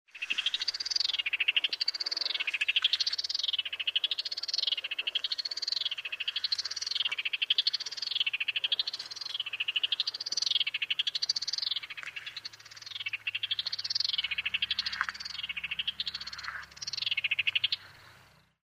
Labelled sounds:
Apolinar's Wren (Cistothorus apolinari)
- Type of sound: song
- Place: PNN Sumapáz, laguna de Chisacá, Colombia
- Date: 2021-11-26 09:00